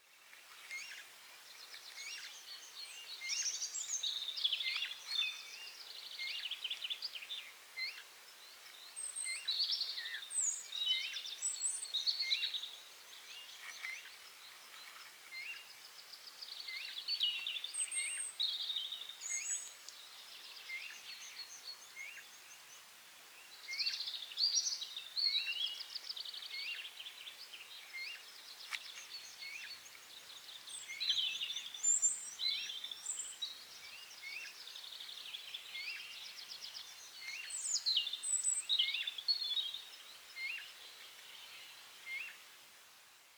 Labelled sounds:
Eurasian Bullfinch (Pyrrhula pyrrhula)
- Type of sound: begging call, call
- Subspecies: europaea
- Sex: male
- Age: juvenile
- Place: Haut-Jura, Gex, Ain, France
- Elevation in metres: 1400
- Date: 2014-06-05 10:30
- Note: Recently fledged juvenile begging, while male delivers food (male calling at 0:09)